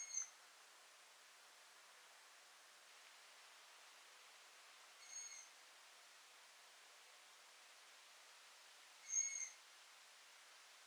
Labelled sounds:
Long-eared Owl (Asio otus)
- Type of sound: call